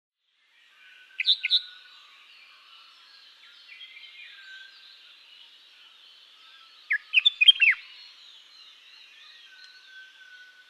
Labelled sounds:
Red-whiskered Bulbul (Pycnonotus jocosus)
- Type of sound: song